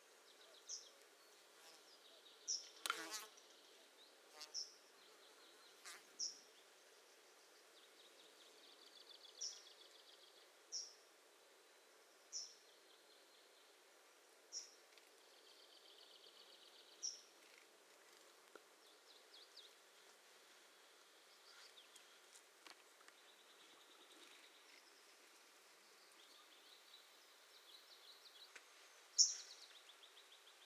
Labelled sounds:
Arctic Warbler (Phylloscopus borealis)
- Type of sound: call